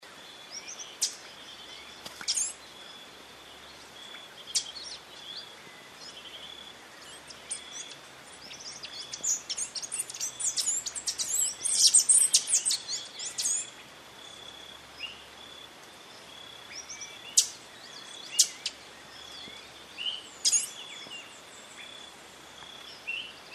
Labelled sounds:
Swallow Tanager (Tersina viridis)
- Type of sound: song
- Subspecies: occidentalis
- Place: Carretera El Cisne - Ambocas, Loja, Ecuador
- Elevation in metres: 1200
- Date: 2010-12-27 09:30